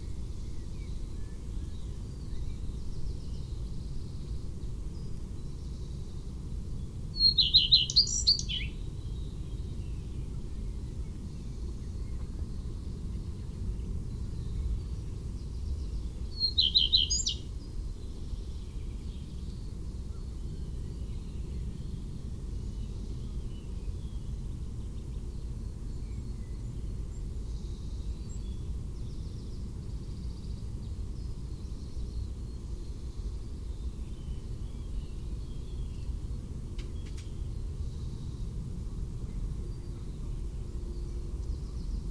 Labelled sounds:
Common Redstart (Phoenicurus phoenicurus)